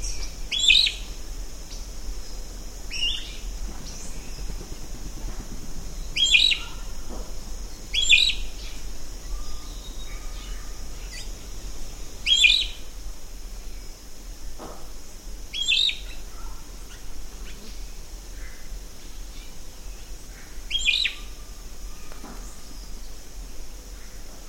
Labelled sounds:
Black-billed Thrush (Turdus ignobilis)
- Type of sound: call